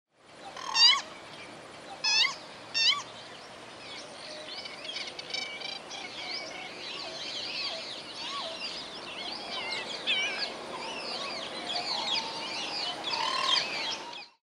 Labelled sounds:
Pheasant-tailed Jacana (Hydrophasianus chirurgus)
- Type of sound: call
- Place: Tissamaharama area, Sri Lanka
- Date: 2016-03-25 17:00